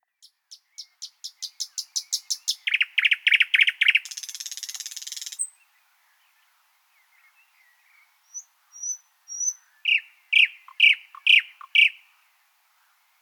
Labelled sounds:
Thrush Nightingale (Luscinia luscinia)
- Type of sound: song
- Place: Region Hannover (near Wunstorf), Niedersachsen, Germany
- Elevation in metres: 40
- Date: 2017-05-31 22:00